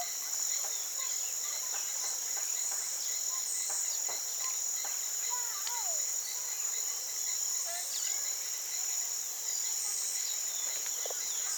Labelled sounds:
Caqueta Seedeater (Sporophila murallae)